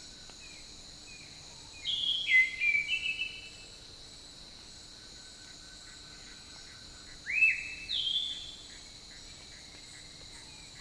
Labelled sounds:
Lawrence's Thrush (Turdus lawrencii)